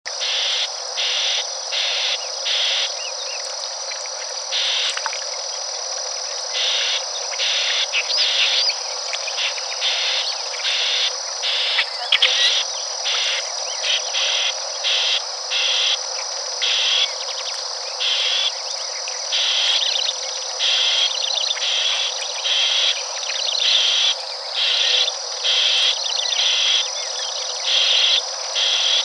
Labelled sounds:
Chinese Grassbird (Graminicola striatus)
- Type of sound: call
- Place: Inle Lake, Myanmar
- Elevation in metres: 900
- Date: 2018-04-09 07:00